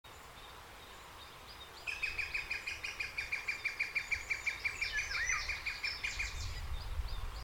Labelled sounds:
Iberian Green Woodpecker (Picus sharpei)
- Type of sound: call
- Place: río jándula, sierra de andújar, jaén, andalucía, Spain
- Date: 2017-04-19